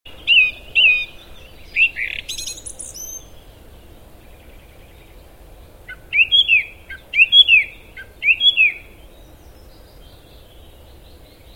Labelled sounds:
Song Thrush (Turdus philomelos)
- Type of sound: song
- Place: Kijfhoek, Meijendel, Zuid-Holland, Netherlands
- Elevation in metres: 0
- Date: 2012-05-20 11:00